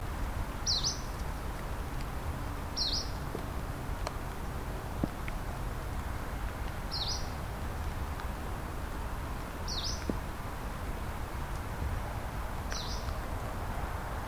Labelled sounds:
Hume's Leaf Warbler (Phylloscopus humei)
- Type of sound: call
- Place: Bad Langensalza, Unstrut-Hainich-Kreis, Thuringia, Germany
- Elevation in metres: 190
- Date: 2014-01-16 16:30